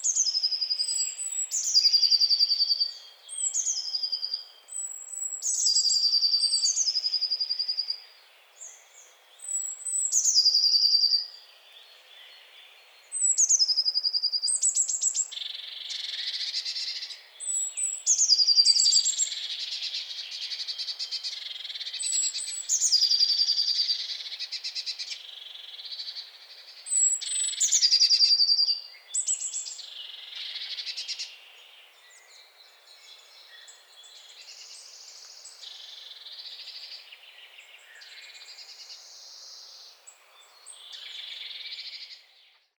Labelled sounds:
Eurasian Blue Tit (Cyanistes caeruleus)